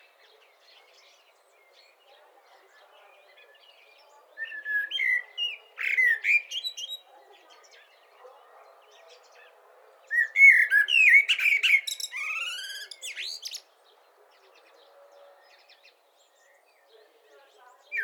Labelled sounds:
Common Blackbird (Turdus merula)
- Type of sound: song